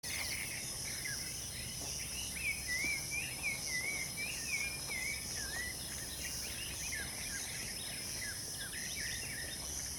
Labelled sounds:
Black-crowned Tchagra (Tchagra senegalus)
- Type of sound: song
- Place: Dududu (near Emahlathini), Ugu District Municipality, KwaZulu-Natal, South Africa
- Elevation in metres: 240
- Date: 2023-01-21 07:30